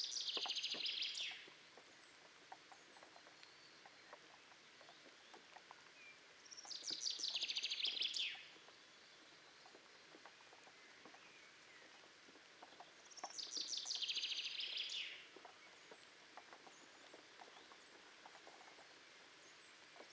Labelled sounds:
Common Chaffinch (Fringilla coelebs)